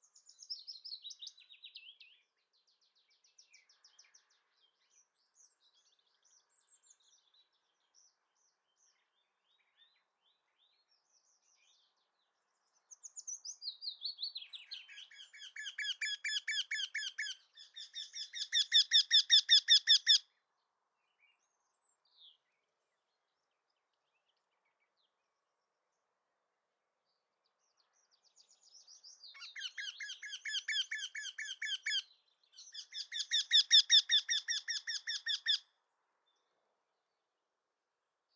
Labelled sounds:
Eurasian Wryneck (Jynx torquilla)